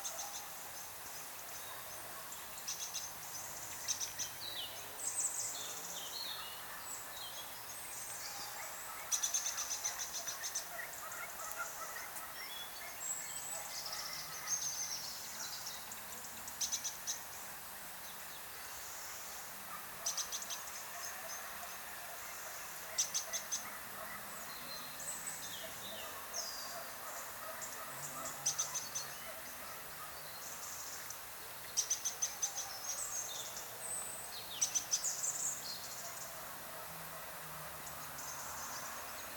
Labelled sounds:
Song Thrush (Turdus philomelos)
- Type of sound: call
- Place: Briteiros (Santo Estêvão), Guimarães, Braga, Portugal
- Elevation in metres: 130
- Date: 2022-01-01 17:39